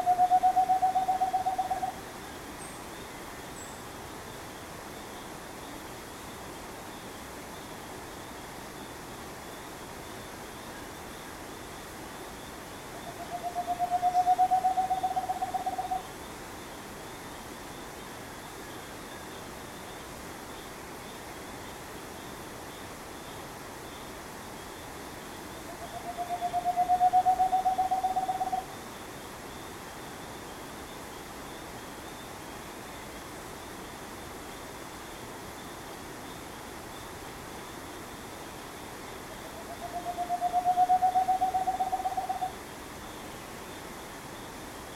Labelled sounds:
Moustached Antpitta (Grallaria alleni)
- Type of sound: song